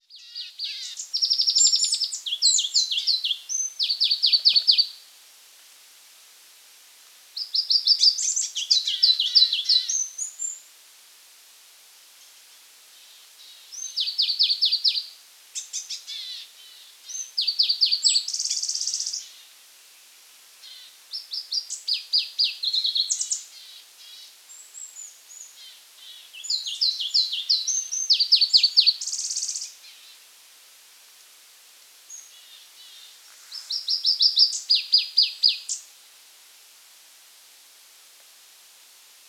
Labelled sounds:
Pallas's Leaf Warbler (Phylloscopus proregulus)
- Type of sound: song
- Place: 阿龙山西(West Alongshan), China
- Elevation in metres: 800
- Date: 2023-07-21 07:30
- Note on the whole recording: bird singing at the slope top in birch-larch forest